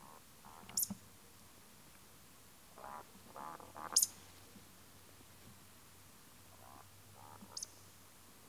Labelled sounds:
Eurasian Woodcock (Scolopax rusticola)
- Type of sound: flight call
- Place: Bellefontaine, Jura, Franche-Comté, France
- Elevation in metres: 1100
- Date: 2021-07-03 23:00